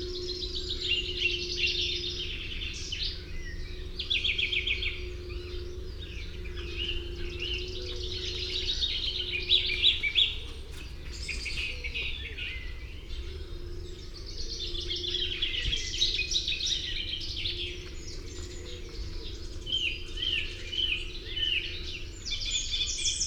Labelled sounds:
Song Thrush (Turdus philomelos)
- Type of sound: song